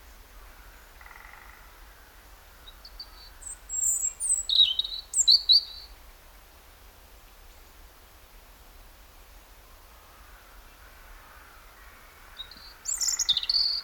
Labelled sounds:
European Robin (Erithacus rubecula)
- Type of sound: song